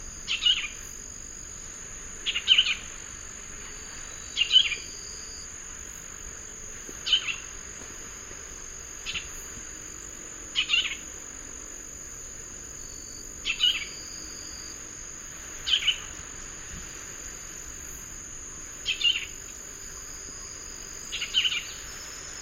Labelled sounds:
Golden-bellied White-eye (Zosterops uropygialis)
- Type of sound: call
- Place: Kai Kecil, Indonesia
- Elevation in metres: 10
- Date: 2017-08-15 08:30